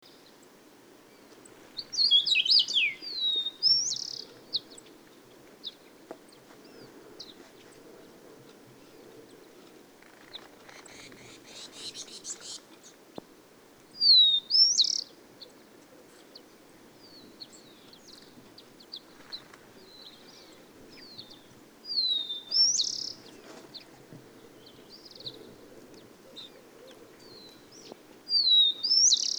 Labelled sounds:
Rufous-collared Sparrow (Zonotrichia capensis)
- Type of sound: song
- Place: Rangel, Mérida, Venezuela
- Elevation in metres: 3500
- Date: 2009-02-17 09:00